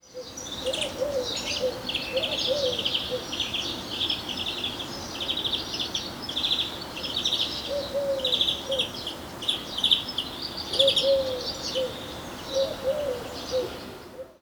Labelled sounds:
European Greenfinch (Chloris chloris)
- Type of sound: call, flight call
- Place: Santa Maria, Mato Santo Espírito(near Tavira), Tavira, Faro, Portugal
- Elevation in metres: 30
- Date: 2020-04-09 07:50